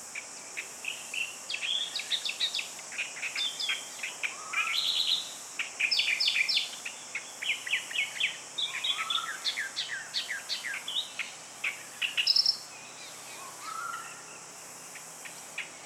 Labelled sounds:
Australian Reed Warbler (Acrocephalus australis)
- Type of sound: song